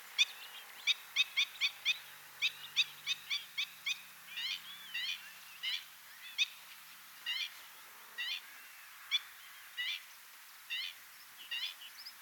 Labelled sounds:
Black-winged Stilt (Himantopus himantopus)
- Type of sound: alarm call, call, flight call
- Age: adult
- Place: Noyelles-sur-Mer, Somme, Hauts-de-France, France
- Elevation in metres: 0
- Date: 2021-04-02 16:00